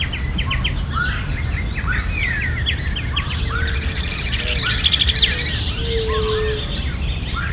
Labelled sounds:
Checkered Woodpecker (Veniliornis mixtus)
- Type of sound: song
- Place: Victoria, Entre Ríos, Argentina
- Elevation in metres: 10
- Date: 2019-12-03 07:00